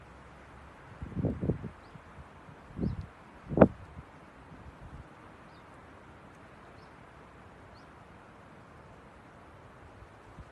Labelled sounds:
Common Chiffchaff (Phylloscopus collybita)
- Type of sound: call
- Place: Strängnäs Municipality, Södermanlands län, Sweden
- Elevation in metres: 10
- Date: 2020-04-09 14:27